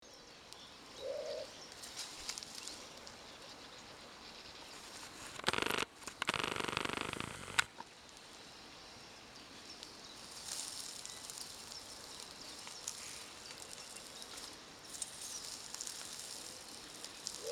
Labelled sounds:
Common Wood Pigeon (Columba palumbus)
- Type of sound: subsong
- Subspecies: palumbus
- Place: Toky, Pidvolochys'kyi district, Ternopil's'ka oblast, Ukraine
- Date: 2020-05-17 12:31